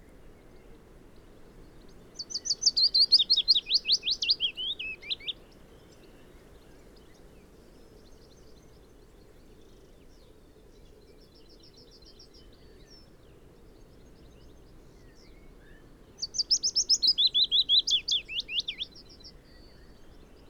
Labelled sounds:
Willow Warbler (Phylloscopus trochilus)
- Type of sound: song